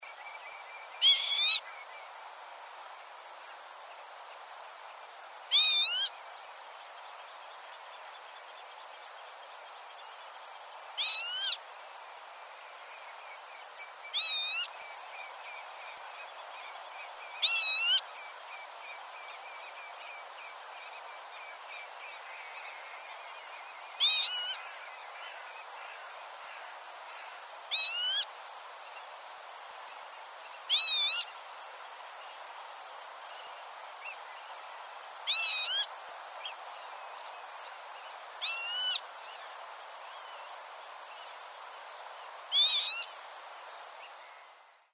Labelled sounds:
Northern Lapwing (Vanellus vanellus)
- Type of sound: Call
- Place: Zoetermeerse Meerpolder, Stompwijk, ZH, Netherlands
- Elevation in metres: -5
- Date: 2011-06-07 06:50
- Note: A juvenile. [52.084, 4.456]